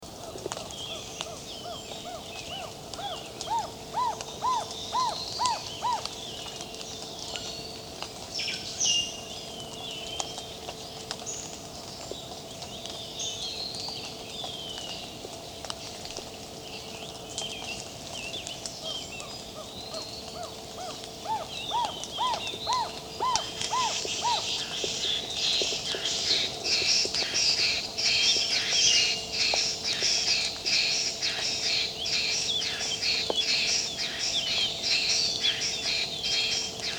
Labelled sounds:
Ecuadorian Trogon (Trogon mesurus)
- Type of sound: song
- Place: near Sozoranga, Loja, Ecuador
- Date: 1991-02-04
- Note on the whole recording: Previously published on AVoCet as AV10199. Certainty: 100%. ID determined by: post-hoc; distinctive. GPS: Google Earth